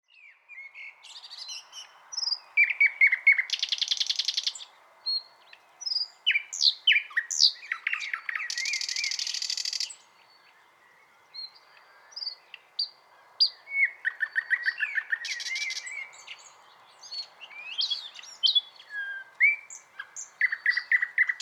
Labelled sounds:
Thrush Nightingale (Luscinia luscinia)
- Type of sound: call, song
- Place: Mörbylånga Municipality, Kalmar County, Sweden
- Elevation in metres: 40
- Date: 2022-05-22 17:25